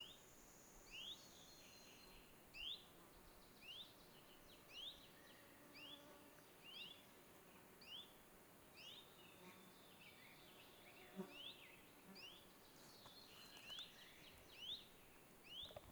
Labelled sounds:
Common Chiffchaff (Phylloscopus collybita)
- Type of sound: alarm call
- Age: adult
- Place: Dubrava, Brescki rajon, Brest Region, Belarus
- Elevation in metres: 160
- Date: 2016-06-13 11:57
- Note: Is it possible to distinguish calls of Phylloscopus birds? Here are two birds (alarm call I think)